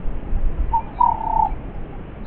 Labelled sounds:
Ring-necked Dove (Streptopelia capicola)
- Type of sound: call
- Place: Namutoni, Oshikoto Region, Namibia
- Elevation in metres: 1100
- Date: 2015-12-29 09:00